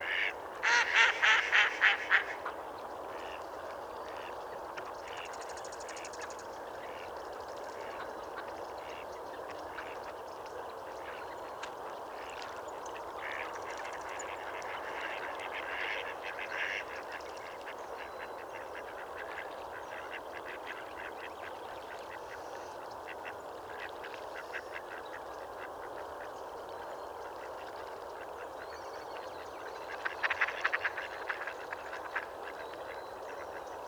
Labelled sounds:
Mexican Duck (Anas diazi)
- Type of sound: call
- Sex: female, male
- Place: Toluca de Lerdo, Toluca, Estado de México, Mexico
- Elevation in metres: 2700
- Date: 2022-01-15 07:30